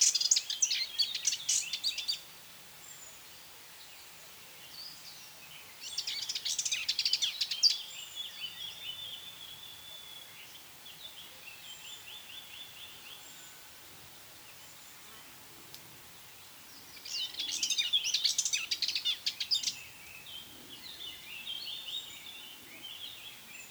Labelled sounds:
Subalpine Warbler (Sylvia cantillans)
- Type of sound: song